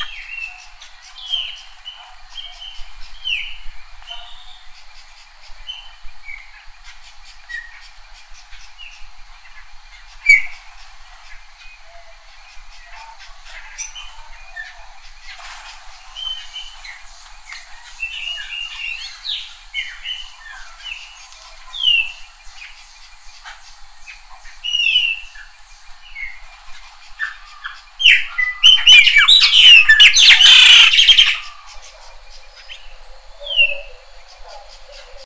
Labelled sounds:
Chopi Blackbird (Gnorimopsar chopi)
- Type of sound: call